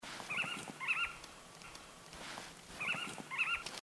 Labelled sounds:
Crested Quetzal (Pharomachrus antisianus)
- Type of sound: flight call
- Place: Camino a las Torres - La Ruidosa, Colombia
- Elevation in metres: 2200
- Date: 2021-01-18 10:30